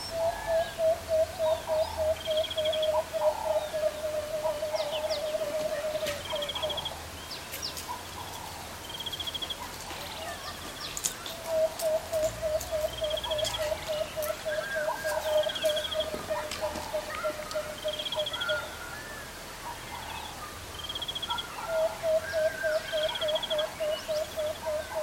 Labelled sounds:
Acacia Pied Barbet (Tricholaema leucomelas)
- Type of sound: alarm call, song
- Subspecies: leucomelas
- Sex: female, male
- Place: Breede River DC, Cape Winelands, Western Cape, South Africa
- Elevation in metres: 440
- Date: 2015-10-25 16:00
- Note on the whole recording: Three vocalisations: 1. 00:00 Hoopoopoo duet between male and female (bonding call) 2. 00:34 Scolding call given in response to presence of Lesser Honeyguide (brood-parasite of Pied Barbets) during breeding season (the scolding call is slightly different out of breeding season) while chasing the honeyguide around the trees. The other member of the pair sat tight in the nest. 3. 00:50 Alarm call in response to presence of Small Grey Mongoose. Birds did not attempt to dive bomb mongoose, just stayed close. Birds in trees in garden on edge of Succulent Karoo. Nesting in holes made in dead Agave americana peduncles. All audio is taken from videos recorded on a Canon EOS1100 or Canon Powershot SX40HS cameras. Video is not necessarily brilliant, but is available, as are .WAV versions of these recordings. Audio is slightly amplified, no other manipulation except to stitch the three recordings together